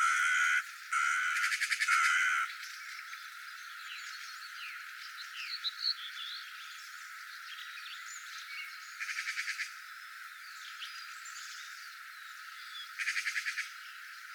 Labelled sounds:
Eurasian Magpie (Pica pica)
- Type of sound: alarm call